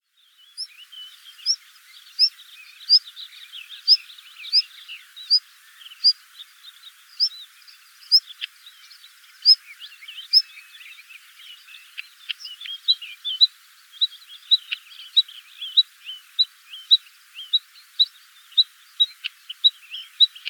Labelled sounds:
Bluethroat (Luscinia svecica)
- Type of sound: alarm call
- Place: Ruesdorfer Moor, Heide, Dithmarschen, Schleswig-Holstein, Germany
- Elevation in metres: 2
- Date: 2012-05-26
- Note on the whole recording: in degenerated bog with pastures, ditches and shrubs. Remark that the only bluethroat originary sound seems to be the 'tk' sound, while the others seems to be imitations, e. g. from tree pipit, willow warbler etc